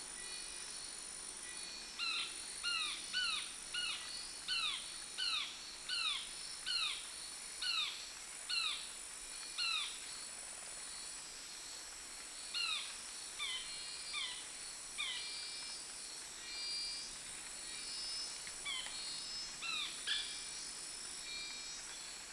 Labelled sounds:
Dusky-chested Flycatcher (Myiozetetes luteiventris)
- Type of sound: call
- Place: East of El Tigre, Federico Roman, Pando Department, Bolivia
- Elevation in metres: 170
- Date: 2022-10-11 11:30